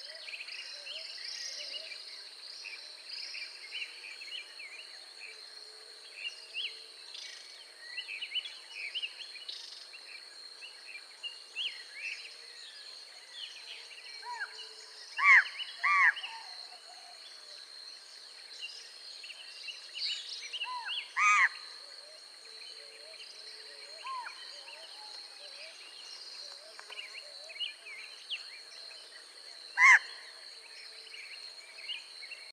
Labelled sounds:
Sinaloa Crow (Corvus sinaloae)
- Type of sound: call